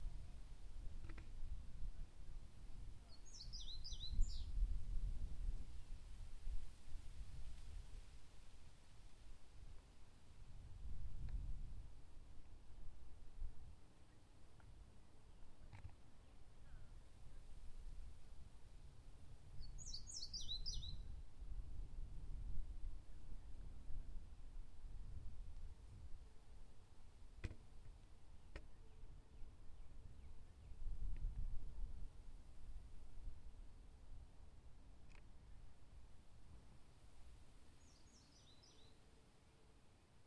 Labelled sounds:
Indigo Bunting (Passerina cyanea)
- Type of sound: song
- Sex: male
- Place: Tulsa, Tulsa County, Oklahoma, United States
- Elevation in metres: 260
- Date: 2020-05-02 11:00
- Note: Bird was recorded near a clearing. The first two songs were fairly nearby. Between the second and third singing period the bird flew across the clearing (about 15-20 meters) and continued singing